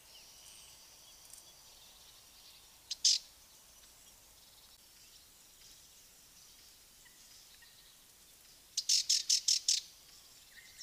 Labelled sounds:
Sardinian Warbler (Curruca melanocephala)
- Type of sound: call